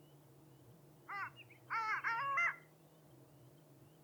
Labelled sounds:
Long-tailed Duck (Clangula hyemalis)
- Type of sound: call
- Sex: male
- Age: adult
- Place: Roche Moutonnee, North Slope, Alaska, United States
- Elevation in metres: 800
- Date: 2020-05-28 08:00